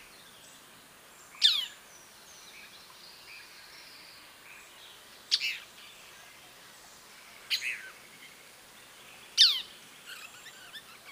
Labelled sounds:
Cassin's Kingbird (Tyrannus vociferans)
- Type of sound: call